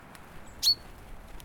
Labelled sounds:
Common Chaffinch (Fringilla coelebs)
- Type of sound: call
- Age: adult
- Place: Isle of Rum, Scotland, United Kingdom
- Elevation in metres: 10
- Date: 2021-01-31 11:30